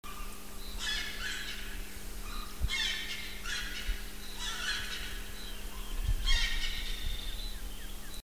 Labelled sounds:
Giant Wood Rail (Aramides ypecaha)
- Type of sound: call?
- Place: Paraguay Laguna Capitan, Cuenca Upper Yacare Sur, Dpto Presidente Hayes, Paraguay
- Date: 2007-10-02